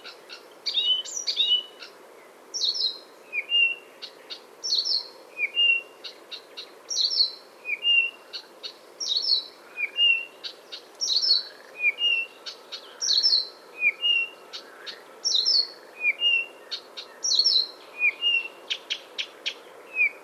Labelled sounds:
Blyth's Reed Warbler (Acrocephalus dumetorum)
- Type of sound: song